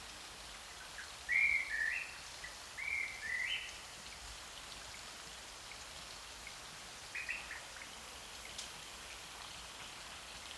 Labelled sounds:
Dusky Nightjar (Antrostomus saturatus)
- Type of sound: song